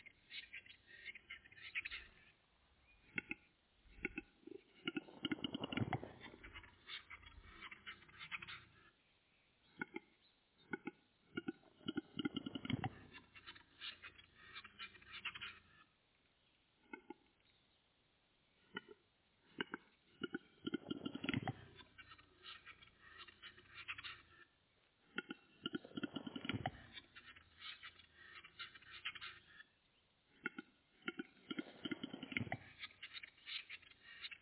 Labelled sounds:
Western Capercaillie (Tetrao urogallus)
- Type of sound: song